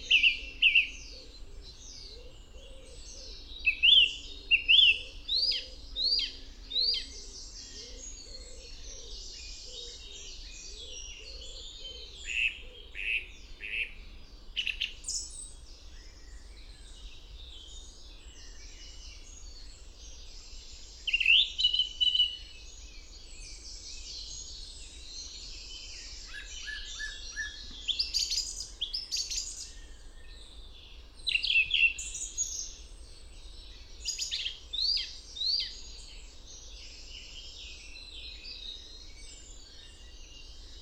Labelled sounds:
Song Thrush (Turdus philomelos)